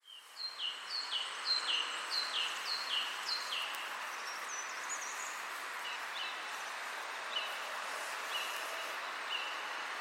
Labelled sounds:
Song Thrush (Turdus philomelos)
- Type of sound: song
- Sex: male
- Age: adult
- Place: Parque Da Ponte (near Braga), Braga, Braga, Portugal
- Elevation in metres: 170
- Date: 2023-03-15 11:14